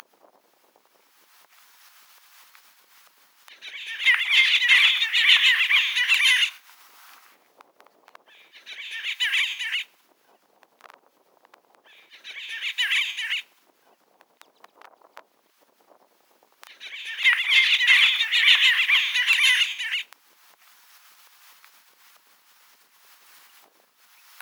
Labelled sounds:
Black-lored Babbler (Turdoides sharpei)
- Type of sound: call
- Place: Bunyaruguru, Rubirizi, Western Region, Uganda
- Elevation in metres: 950
- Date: 2018-08-05 08:30
- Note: Natural recording of four individuals in bushes, about 10 meters away, in grasslands. Emerged several times, revealing white eyes and distinctive white chins